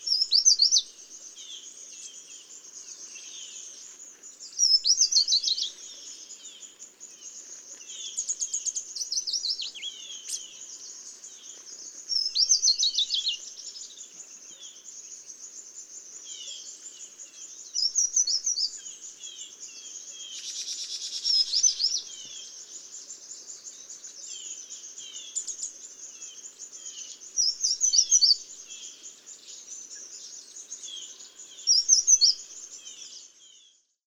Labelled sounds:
Rufous-winged Fulvetta (Schoeniparus castaneceps)
- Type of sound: song
- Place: Eagle Nest pass area, Arrunachal Pradesh, India
- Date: 2018-03-31 09:00